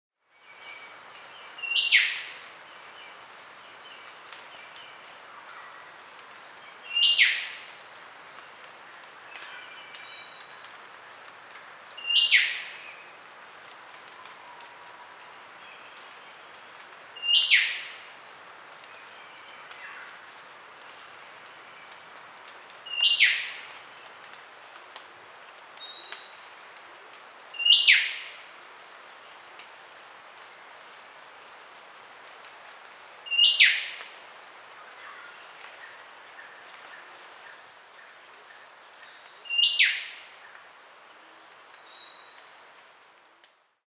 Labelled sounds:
Black-sided Robin (Poecilodryas hypoleuca)
- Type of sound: call
- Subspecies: hermani
- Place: Nena River, West Sepik Province, Papua New Guinea
- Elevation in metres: 300
- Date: 2010-02-06 08:45